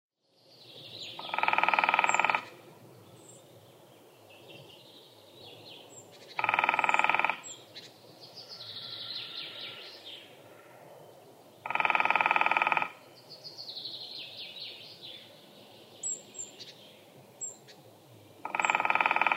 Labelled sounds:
Lesser Spotted Woodpecker (Dryobates minor)
- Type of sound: drumming
- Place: Gysinge area, Sweden
- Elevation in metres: 50
- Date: 2012-04-04 07:00